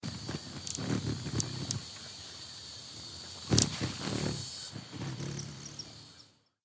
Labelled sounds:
Glittering-throated Emerald (Chionomesa fimbriata)
- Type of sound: flight call
- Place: Reserva Ecológica de Guapi Açu (REGUA), RJ, Brazil
- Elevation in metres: 30
- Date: 2015-10-20 16:30